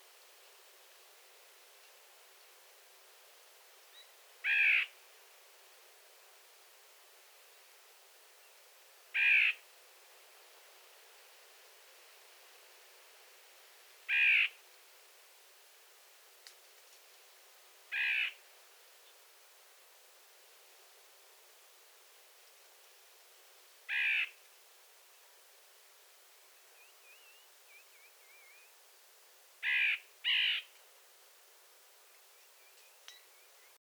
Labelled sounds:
Rufous-capped Antshrike (Thamnophilus ruficapillus)
- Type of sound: call